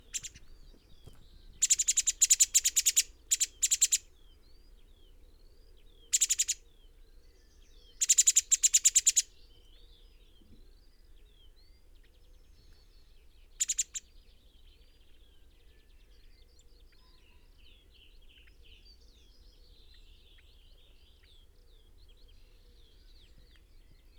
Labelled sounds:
Song Thrush (Turdus philomelos)
- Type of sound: alarm call, call
- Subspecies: clarkei
- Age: adult
- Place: Ryedale District (near West Lutton), North Yorkshire, England, United Kingdom
- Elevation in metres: 100
- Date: 2020-06-22 07:13
- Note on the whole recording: Song thrush call ... dpa 4060s in parabolic to MixPre3 ... not edited ... background noise